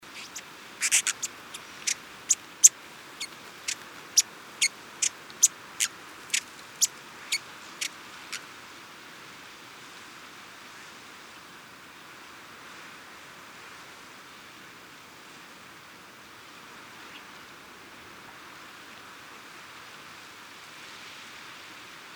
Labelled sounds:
Hyacinth Visorbearer (Augastes scutatus)
- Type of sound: song
- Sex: male
- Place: Parque Nacional da Serra do Cipó, Minas Gerais State, Brazil
- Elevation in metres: 1300
- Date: 2002-10-29 08:00
- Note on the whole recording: Rocky cerrado above the Hotel Chapeu do Sol. Perched on small tree in bushy vegetation along a dry stream. Same male as in XC84925